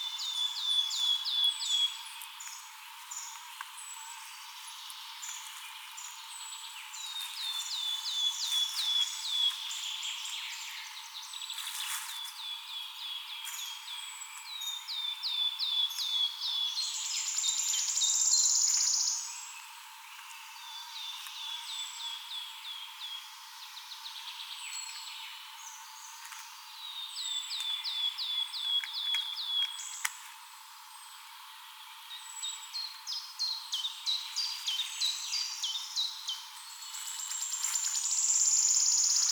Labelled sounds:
Wood Warbler (Phylloscopus sibilatrix)